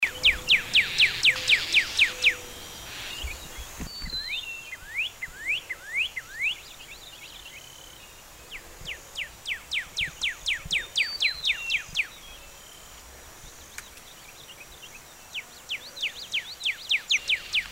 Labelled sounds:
Northern Cardinal (Cardinalis cardinalis)
- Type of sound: song
- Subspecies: floridanus
- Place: Kissimmee Prairie Preserve, Okeechobee, Florida, United States
- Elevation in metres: 20
- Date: 2013-04-13 08:00